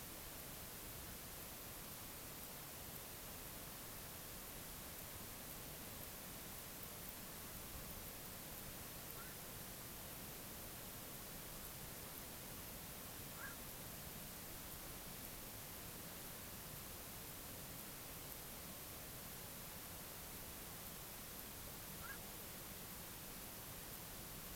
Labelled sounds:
Black-crowned Night Heron (Nycticorax nycticorax)
- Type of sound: nocturnal flight call